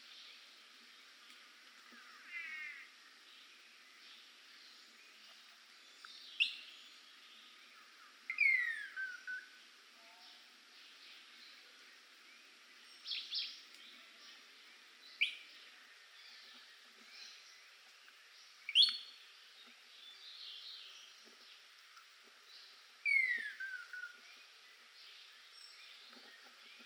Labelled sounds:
Long-tailed Manakin (Chiroxiphia linearis)